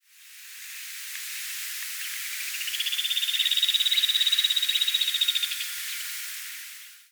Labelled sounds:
Buff-breasted Earthcreeper (Upucerthia validirostris)
- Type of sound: song
- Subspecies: jelskii
- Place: Putre, XV Region, Chile
- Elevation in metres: 3500
- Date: 2016-10-05 07:00